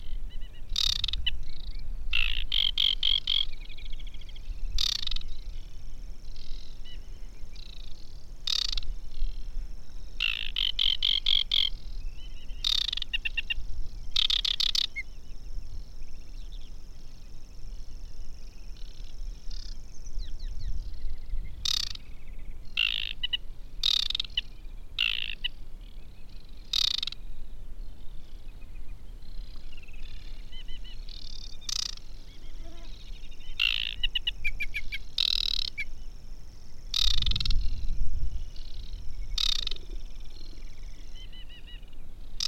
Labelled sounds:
Aquatic Warbler (Acrocephalus paludicola)
- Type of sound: song
- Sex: male
- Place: Lawki Swamp, Biebrzanski NP, Gmina Trzcianne (near Stójka), moniecki, podlaskie, Poland
- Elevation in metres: 100
- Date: 2018-06-19 21:15